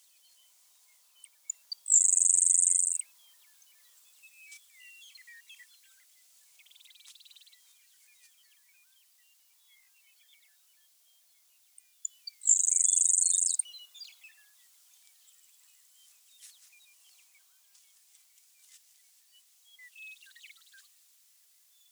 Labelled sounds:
Grasshopper Sparrow (Ammodramus savannarum)
- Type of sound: song
- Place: Boulder, Boulder County, Colorado, United States
- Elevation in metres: 1600
- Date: 2015-05-30 06:59
- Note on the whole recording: One of several Grasshopper Sparrows singing north of White Rocks crossing at Boulder Creek. Possibly the same individual as in XC246743